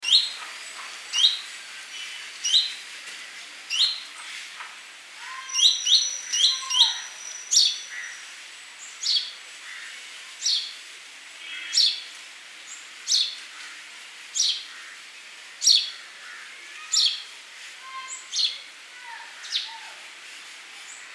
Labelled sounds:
House Sparrow (Passer domesticus)
- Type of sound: call
- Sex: male
- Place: Wete, North Pemba Region, Tanzania
- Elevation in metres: 10
- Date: 2017-10-20 09:59